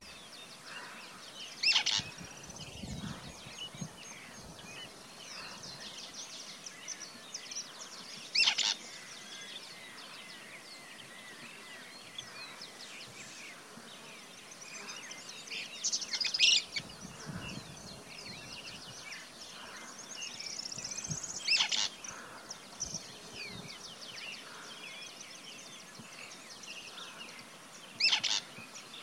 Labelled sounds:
Highland Elaenia (Elaenia obscura)
- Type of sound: song
- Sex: male
- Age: adult
- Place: Penitente, Uruguay
- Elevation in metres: 100
- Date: 2021-12-06 08:30